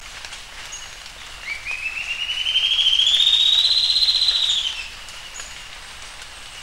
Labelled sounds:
Olivaceous Woodcreeper (Sittasomus griseicapillus)
- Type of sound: song
- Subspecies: griseus
- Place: Sierra de Aroa, Yaracuy 1400 -, Venezuela
- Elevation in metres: 1650
- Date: 2003-07-24 07:30